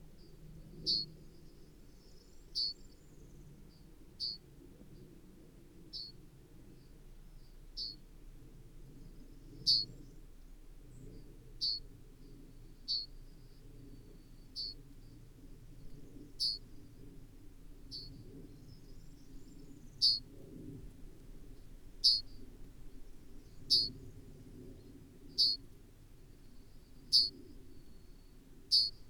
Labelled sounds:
Yellowhammer (Emberiza citrinella)
- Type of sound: call
- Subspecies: citrinella
- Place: Ryedale District (near West Lutton), North Yorkshire, England, United Kingdom
- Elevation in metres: 100
- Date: 2021-07-10 06:33